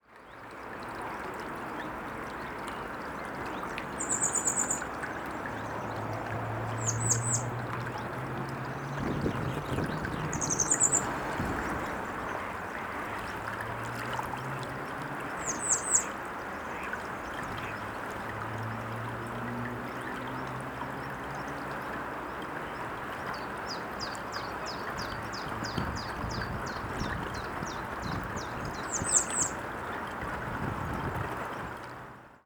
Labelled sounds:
Grey Wagtail (Motacilla cinerea)
- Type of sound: song
- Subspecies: cinerea
- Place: Strečno, Žilina, Žilinský kraj, Slovakia
- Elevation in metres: 360
- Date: 2022-04-18 13:30